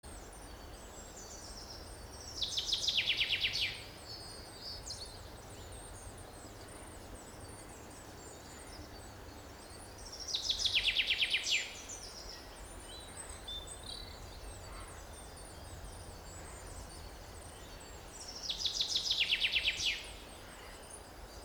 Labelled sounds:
Common Chaffinch (Fringilla coelebs)
- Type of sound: song
- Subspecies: alexandrovi
- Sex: male
- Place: Lerik, Ardabil Province, Azerbaijan
- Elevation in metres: 1100
- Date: 2019-04-05 13:30